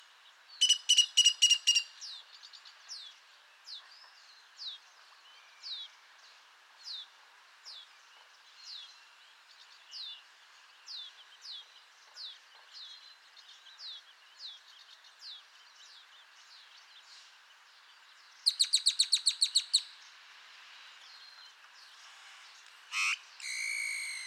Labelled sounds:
Great-tailed Grackle (Quiscalus mexicanus)
- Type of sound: song
- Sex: male
- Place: Iztapalapa (near Ciudad de México), Ciudad de México, Mexico
- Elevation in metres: 2200
- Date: 2021-10-25 10:00